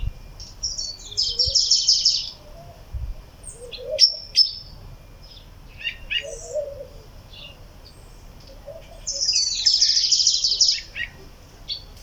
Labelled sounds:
Grey-backed Camaroptera (Camaroptera brevicaudata)
- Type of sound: call